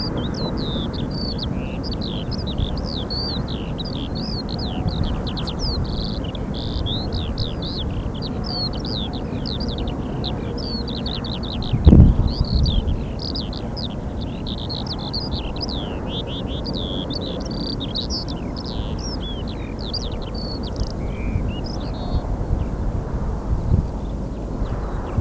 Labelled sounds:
Eurasian Skylark (Alauda arvensis)
- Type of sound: song